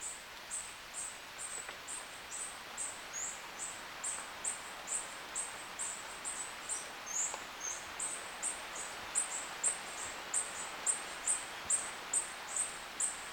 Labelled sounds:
Tawny-bellied Hermit (Phaethornis syrmatophorus)